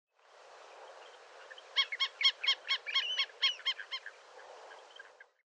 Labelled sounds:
African Wattled Lapwing (Vanellus senegallus)
- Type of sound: call
- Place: Dullstroom area, Mpumalanga, South Africa
- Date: 2013-02-15 08:00